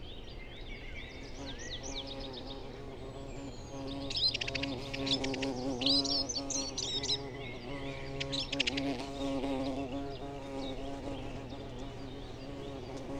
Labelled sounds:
Red-backed Shrike (Lanius collurio)
- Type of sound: song